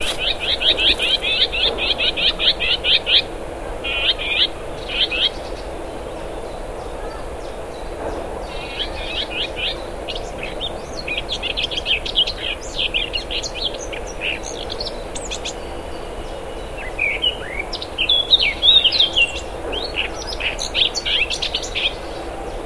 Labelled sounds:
Eurasian Blackcap (Sylvia atricapilla)
- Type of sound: call
- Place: Oostduinen, Meijendel, Den Haag, Netherlands
- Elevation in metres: 0
- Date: 2011-04-25 14:15